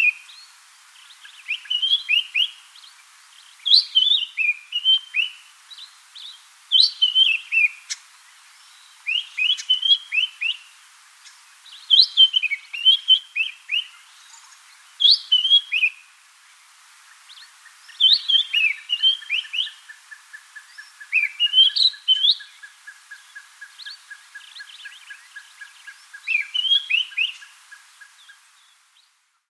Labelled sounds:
White-browed Scrub Robin (Cercotrichas leucophrys)
- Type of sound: song